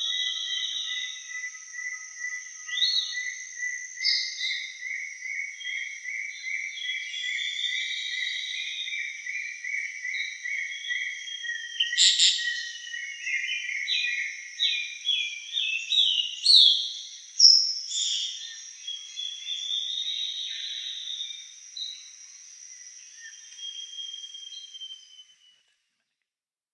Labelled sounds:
Red-headed Manakin (Ceratopipra rubrocapilla)
- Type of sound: song